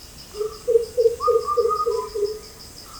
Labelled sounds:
Greater Coucal (Centropus sinensis)
- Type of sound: call
- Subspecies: parroti
- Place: Nilambur, Malappuram, Kerala, India
- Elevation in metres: 30
- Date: 2018-04-22 12:34